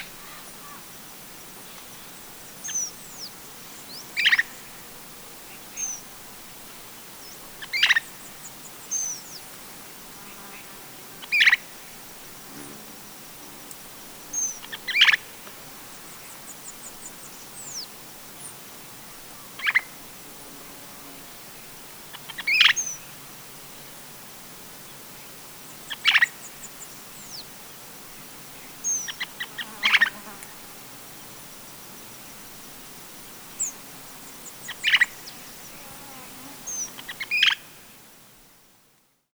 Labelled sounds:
Small-headed Elaenia (Elaenia sordida)
- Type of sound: canto